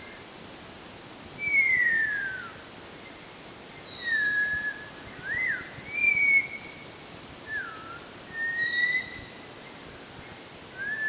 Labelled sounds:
Rufous-tailed Shama (Copsychus pyrropygus)
- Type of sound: song
- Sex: male
- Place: Peninsular Malaysia (near Simpang Pertang), Negeri Sembilan, Malaysia
- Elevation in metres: 110
- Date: 1984-08-05 09:10
- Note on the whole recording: Two or three birds in lower storey in primary forest